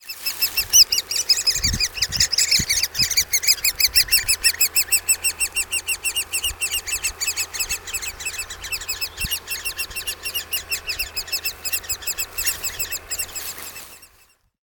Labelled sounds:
Great Spotted Woodpecker (Dendrocopos major)
- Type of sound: begging call
- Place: Takkulankulma, Nousiainen, Southwest Finland, Finland
- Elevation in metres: 60
- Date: 2021-06-05 16:33
- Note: Recorded using an Audiomoth. In a newly excavated tree cavity, on aspen